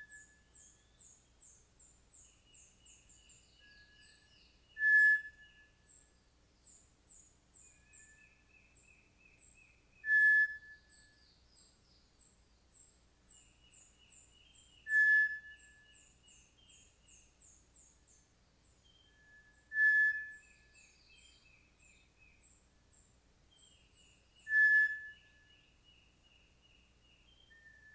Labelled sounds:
Cinereous Tinamou (Crypturellus cinereus)
- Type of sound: song